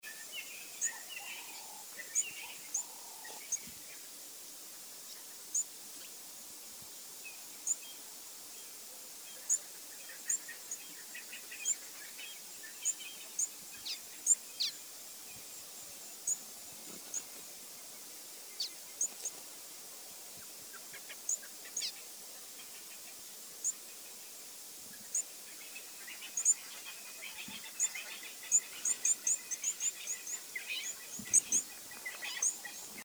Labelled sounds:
Blue Waxbill (Uraeginthus angolensis)
- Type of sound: call
- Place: Mjejane Private Game Reserve, Hectorspruit, Mpumalanga, South Africa
- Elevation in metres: 220
- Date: 2017-07-06 07:30
- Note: A pair calling softly in the late afternoon, then flying off. Recording level amplified, because of very soft calls (even at close quarters)